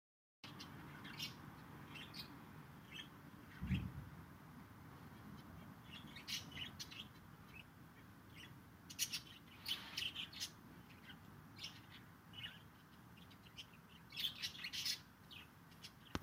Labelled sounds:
Budgerigar (Melopsittacus undulatus)
- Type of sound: call
- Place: Arezzo, Provincia di Arezzo, Toscana, Italy
- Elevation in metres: 240
- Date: 2022-01-06 10:00